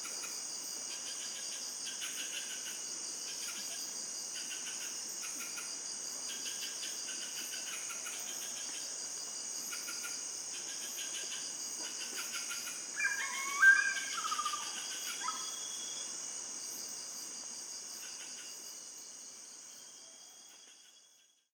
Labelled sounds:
Dusky Megapode (Megapodius freycinet)
- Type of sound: song